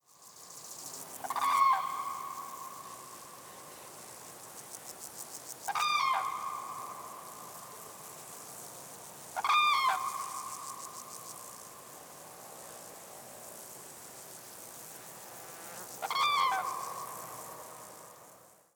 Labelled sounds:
Common Crane (Grus grus)
- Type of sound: flight call
- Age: adult
- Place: Gmina Krzemieniewo (near Bojanice), leszczyński, wielkopolskie, Poland
- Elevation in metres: 100
- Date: 2021-08-10 18:17
- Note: Midforest meadows. ME 66, Tascam Dr-100 MK III